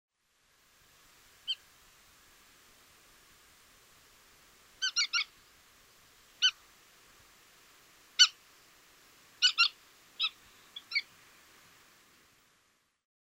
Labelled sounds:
Aplomado Falcon (Falco femoralis)
- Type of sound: call
- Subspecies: femoralis
- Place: Reserva Rincon Santa Maria, Ituzaingo, Corrientes, Argentina